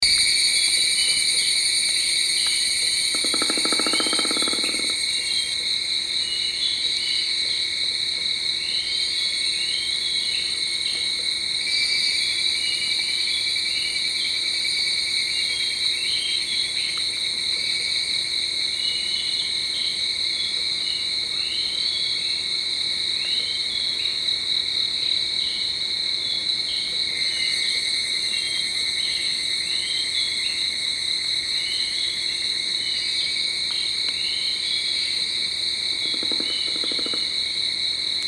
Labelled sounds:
White-backed Woodpecker (Dendrocopos leucotos)
- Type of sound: drumming
- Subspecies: owstoni
- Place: Yuwandake area, Amami Island, Japan
- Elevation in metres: 550
- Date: 2013-06-16 05:33
- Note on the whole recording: This taxon is very distinctive and sometimes split as Amami or Owston's Woodpecker